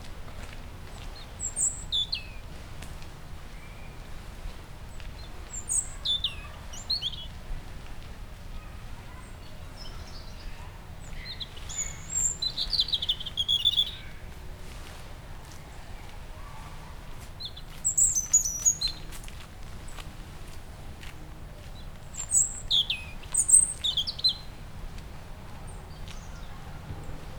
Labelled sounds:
European Robin (Erithacus rubecula)
- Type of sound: song
- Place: Leiblach Mündung, bei Bregenz, Vorarlberg, Austria
- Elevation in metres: 400
- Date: 2021-09-12 18:00